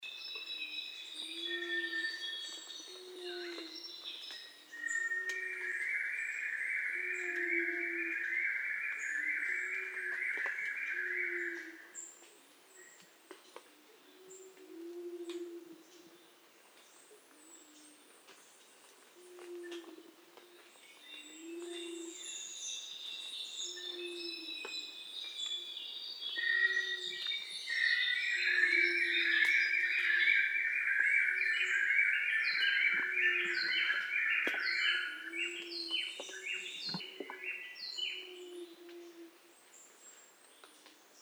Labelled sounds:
Singing Quail (Dactylortyx thoracicus)
- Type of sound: song
- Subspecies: dolichonyx
- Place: Campamento El Triunfo, Chiapas, Mexico
- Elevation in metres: 1900
- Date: 2015-03-24 07:45
- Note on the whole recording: first song (of four) the quietest